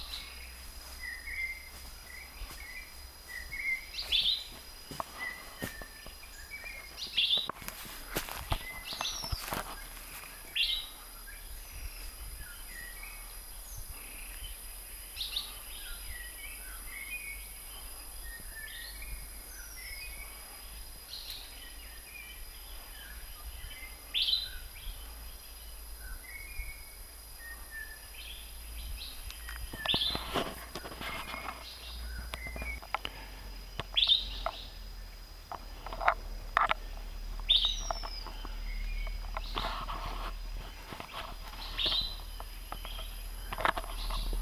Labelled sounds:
Sombre Greenbul (Andropadus importunus)
- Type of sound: call